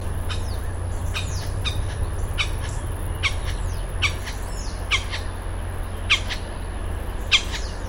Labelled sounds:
Velasquez's Woodpecker (Melanerpes santacruzi)
- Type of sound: call
- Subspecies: dubius
- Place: Mecayapan, Mecayapan, Veracruz, Mexico
- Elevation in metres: 320
- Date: 2017-06-26 19:00